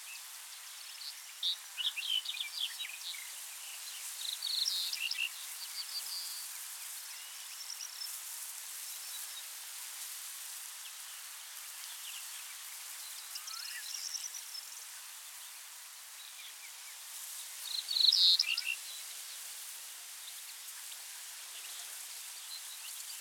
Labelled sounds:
Cinereous Bunting (Emberiza cineracea)
- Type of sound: song
- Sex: male
- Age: adult
- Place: Lesvos. Petrified Forest Park., Greece
- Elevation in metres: 220
- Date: 2023-05-03 11:41
- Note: Beginning with E. melanocephala. E. cineracea at 5,0 and 18,0 (the better one)